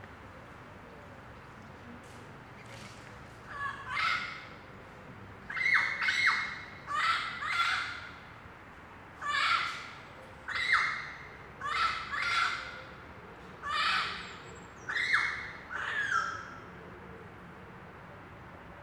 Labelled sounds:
Yellow-headed Amazon (Amazona oratrix)
- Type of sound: call